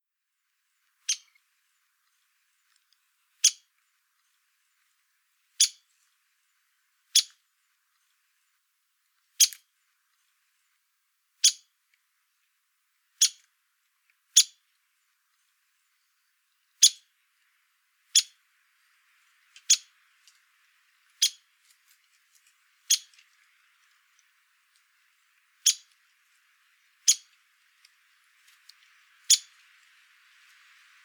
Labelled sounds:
Ladder-backed Woodpecker (Dryobates scalaris)
- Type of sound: call, drumming
- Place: TAS Baker Sanctuary, Leander, Travis County, Texas, United States
- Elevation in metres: 320
- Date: 2014-03-29 10:35